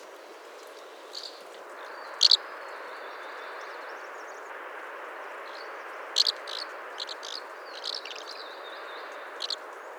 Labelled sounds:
Asian House Martin (Delichon dasypus)
- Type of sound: call, flight call
- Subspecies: nigrimentale
- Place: Wuyi Shan, China
- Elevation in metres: 1700
- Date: 2011-04-10 12:00
- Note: At a small colony of 3-4 pairs. Two clear flight calls, plus others